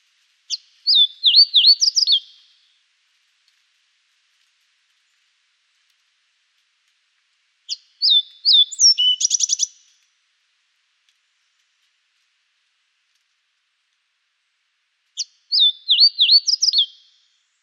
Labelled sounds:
Sooty Fox Sparrow (Passerella unalaschcensis)